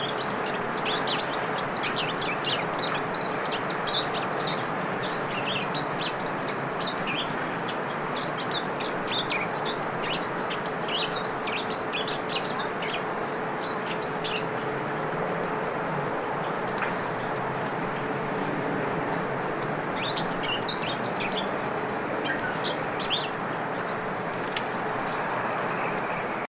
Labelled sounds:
Warbling Vireo (Vireo gilvus)